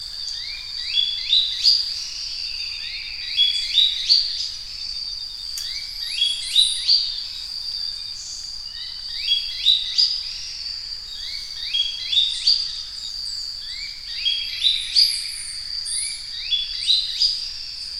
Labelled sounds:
Grey-throated Leaftosser (Sclerurus albigularis)
- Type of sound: song
- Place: Rancho Grande area, Aragua, Venezuela
- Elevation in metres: 1200
- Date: 1993-03-19
- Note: ID certainty 100%. (Archiv. tape 3 side B track 18 seq. A)